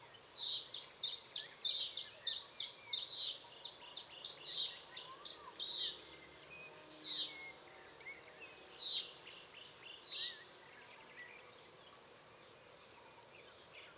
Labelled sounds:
Common Chiffchaff (Phylloscopus collybita)
- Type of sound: song